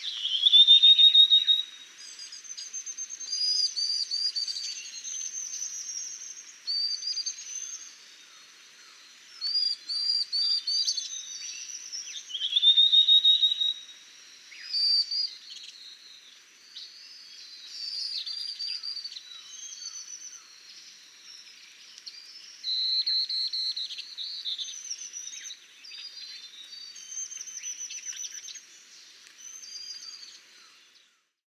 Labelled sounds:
Grey-throated Babbler (Stachyris nigriceps)